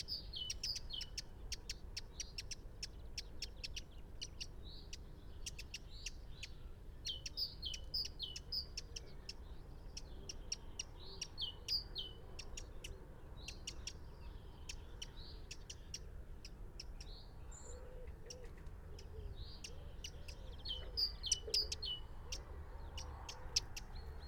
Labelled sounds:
Eurasian Wren (Troglodytes troglodytes)
- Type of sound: call
- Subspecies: troglodytes
- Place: Ryedale District (near Helperthorpe), North Yorkshire, England, United Kingdom
- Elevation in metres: 80
- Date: 2018-03-22 05:38